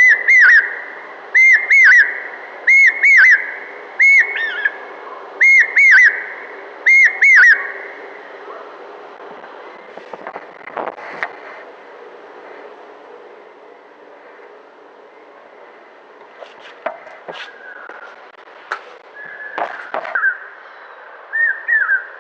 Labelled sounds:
Common Hawk-Cuckoo (Hierococcyx varius)
- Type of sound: song